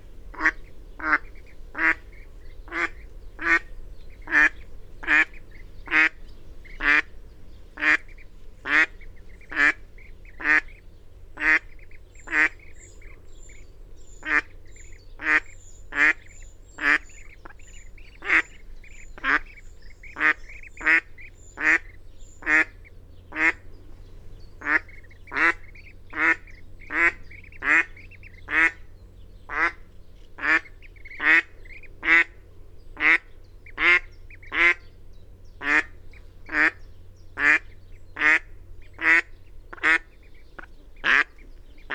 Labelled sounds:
Gadwall (Mareca strepera)
- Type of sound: alarm call